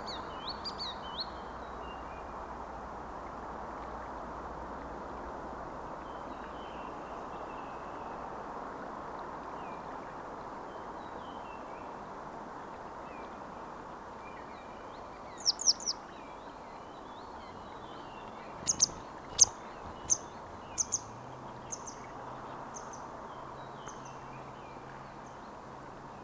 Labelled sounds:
Grey Wagtail (Motacilla cinerea)